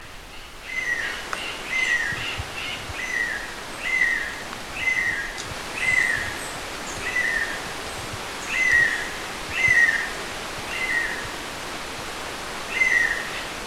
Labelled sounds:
Subtropical Cacique (Cacicus uropygialis)
- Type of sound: song
- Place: San Isidro lodge, Napo, Ecuador
- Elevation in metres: 1800
- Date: 2006-02-13 15:00